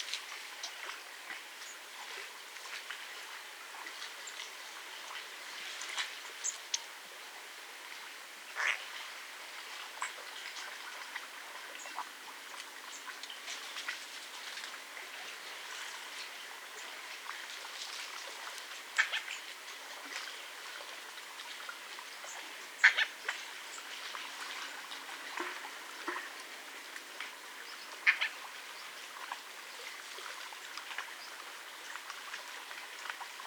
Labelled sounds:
Long-tailed Tit (Aegithalos caudatus)